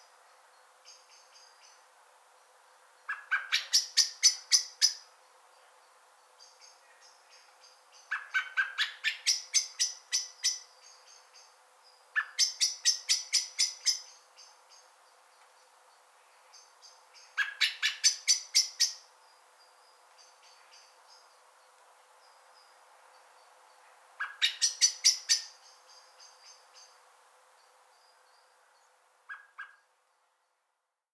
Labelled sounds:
Common Blackbird (Turdus merula)
- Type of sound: alarm call